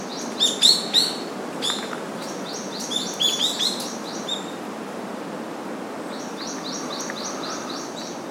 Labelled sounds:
Brown-eared Bulbul (Hypsipetes amaurotis)
- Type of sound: flight call
- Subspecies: ogawae
- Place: Mt Yuwan Junction, Amami, Japan
- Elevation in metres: 400
- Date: 2018-03-03 07:30